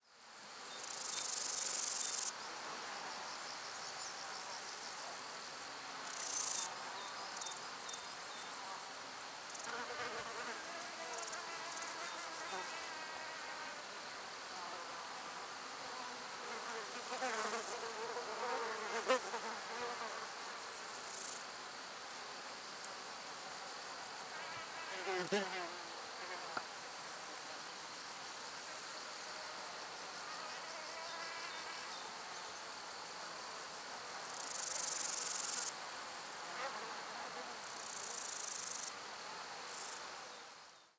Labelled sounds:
Omocestus haemorrhoidalis
- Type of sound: calling song
- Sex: male
- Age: adult
- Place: Sierra Norte (near Rascafría), Madrid, Comunidad de Madrid, Spain
- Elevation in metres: 1700
- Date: 2018-08-05 13:00